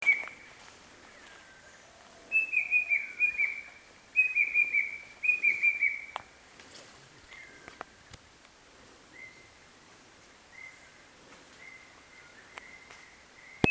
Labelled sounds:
Banded Bay Cuckoo (Cacomantis sonneratii)
- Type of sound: call
- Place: Srirampur, Karimganj, Assam, India
- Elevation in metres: 90
- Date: 2015-01-18 10:00
- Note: Single bird calling from tree along forest track. Seen and photographed